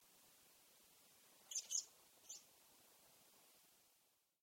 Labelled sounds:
Meadow Pipit (Anthus pratensis)
- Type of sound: flight call
- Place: La Faute-sur-Mer, Vendée, Pays de la Loire, France
- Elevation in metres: 0
- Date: 2021-01-02 11:00